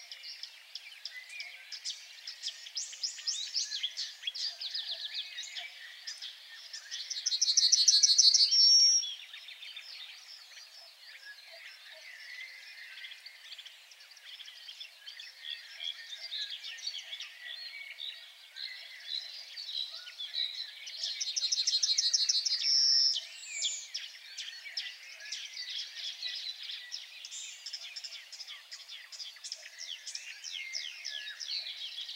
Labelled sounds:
Yellowhammer (Emberiza citrinella)
- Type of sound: song